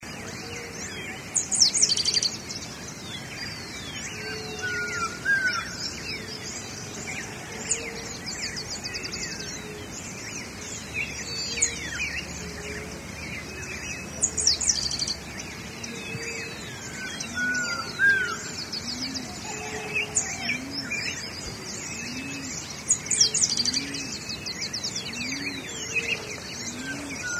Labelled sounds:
Pale-headed Brushfinch (Atlapetes pallidiceps)
- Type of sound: song
- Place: Azuay: upper Yunguilla Valley, Ecuador
- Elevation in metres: 1800
- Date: 1999-05-19 06:03